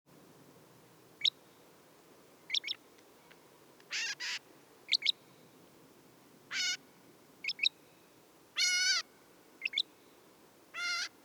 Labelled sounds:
Great Grey Shrike (Lanius excubitor)
- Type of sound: song
- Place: Bergtäkten, Ransberg, Tibro Västergötland, Sweden
- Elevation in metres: 200
- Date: 2014-03-16 16:20